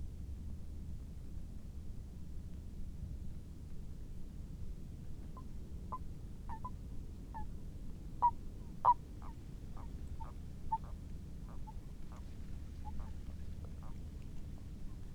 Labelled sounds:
Common Toad (Bufo bufo)
- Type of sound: advertisement call